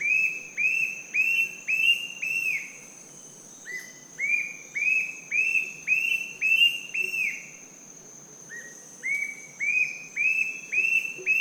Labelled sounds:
Grey-hooded Attila (Attila rufus)
- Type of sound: song